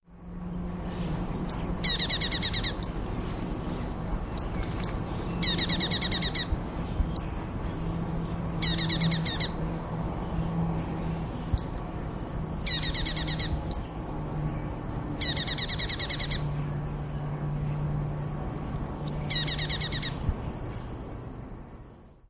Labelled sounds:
Dark-necked Tailorbird (Orthotomus atrogularis)
- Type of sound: call
- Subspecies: atrogularis
- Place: Singapore
- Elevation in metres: 50
- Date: 2015-01-04 09:30